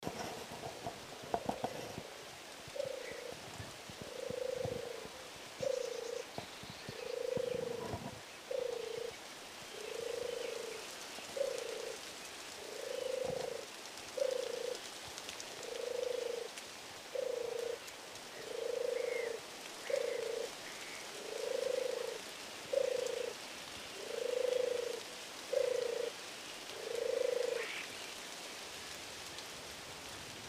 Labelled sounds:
European Turtle Dove (Streptopelia turtur)
- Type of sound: song
- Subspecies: turtur
- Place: 't Vroon, Westkapelle, Netherlands
- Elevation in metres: -0
- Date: 2010-07-24 11:44